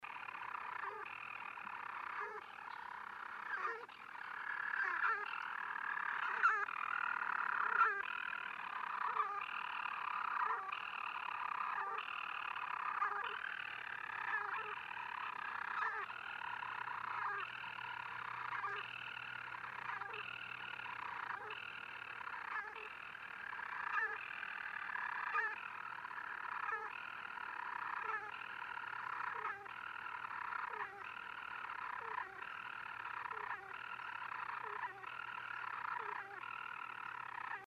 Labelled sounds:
European Storm Petrel (Hydrobates pelagicus)
- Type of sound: song
- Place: Nólsoy, Streymoy, Denmark
- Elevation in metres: 150
- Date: 2014-07-01 02:00
- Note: No modification of the recording